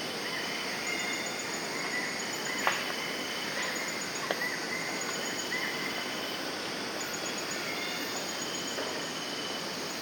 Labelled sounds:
New Guinea Bronzewing (Henicophaps albifrons)
- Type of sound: song